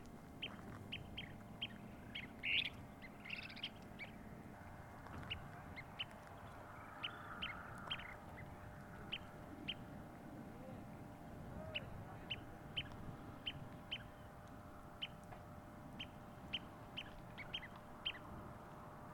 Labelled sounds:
Kentish Plover (Charadrius alexandrinus)
- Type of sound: call
- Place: Filim, Al Wusta Governorate, Oman
- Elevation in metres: 0
- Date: 2019-11-14 10:00
- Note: Unedited record. ME66 + ZOOMH5